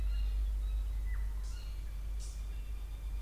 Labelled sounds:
Stitchbird (Notiomystis cincta)
- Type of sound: call
- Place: Rotokare Scenic Reserve (near Rawhitiroa), South Taranaki District, Taranaki, New Zealand
- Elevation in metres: 190
- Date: 2017-05-02 16:45